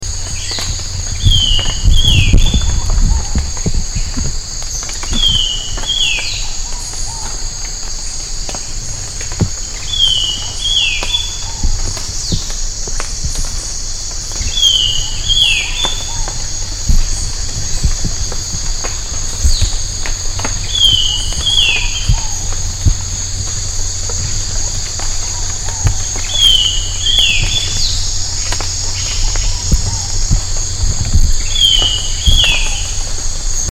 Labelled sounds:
Ringed Antpipit (Corythopis torquatus)
- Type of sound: song
- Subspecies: sarayacuensis
- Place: Ecuador Sani lodge, Napo, Ecuador
- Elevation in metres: 200
- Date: 2009-07-07 9:40